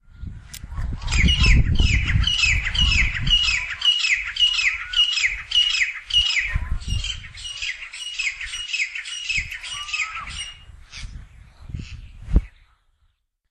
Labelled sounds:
Grey Francolin (Ortygornis pondicerianus)
- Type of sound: song
- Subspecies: interpositus
- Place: Jaipur, Jaipur, Rajasthan, India
- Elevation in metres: 440
- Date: 2011-12-30 08:30